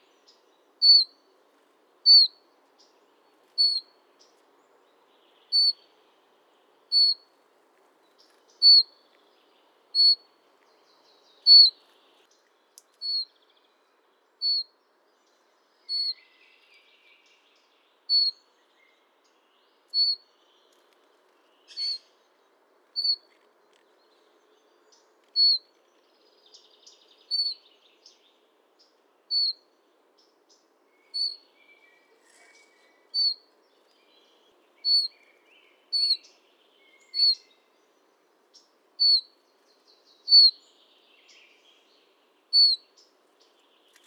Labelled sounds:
Common Chiffchaff (Phylloscopus collybita)
- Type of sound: call